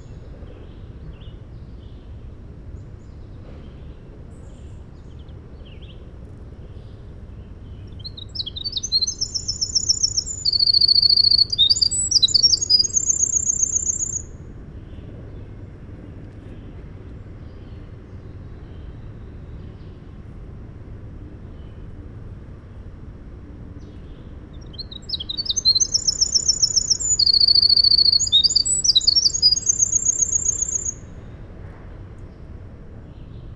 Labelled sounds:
Winter Wren (Troglodytes hiemalis)
- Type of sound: song